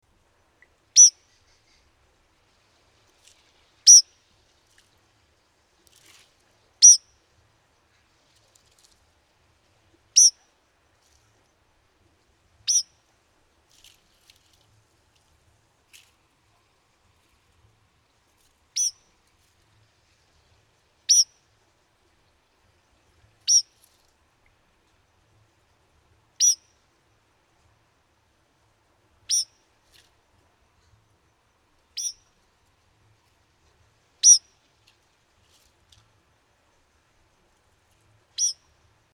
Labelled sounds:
Baglafecht Weaver (Ploceus baglafecht)
- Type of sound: call
- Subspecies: baglafecht
- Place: Portuguese Bridge, Debre Libanos, Ethiopia
- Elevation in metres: 3100
- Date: 2014-12-19 13:45
- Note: calls from one of a small flock of this species moving high in eucalyptus trees surrounded by disturbed dry scrub